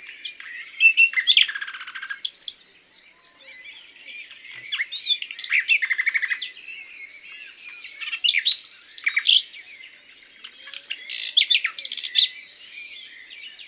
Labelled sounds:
Common Nightingale (Luscinia megarhynchos)
- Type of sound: song